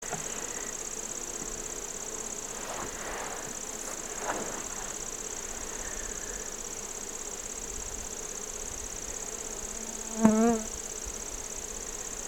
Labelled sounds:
Lanceolated Warbler (Locustella lanceolata)
- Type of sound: song
- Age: adult
- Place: Khonuu, Momskiy Natsional'nyy Ulus, Respublika Sakha (Yakutiya), Russian Federation
- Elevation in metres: 190
- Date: 2018-07-15 03:00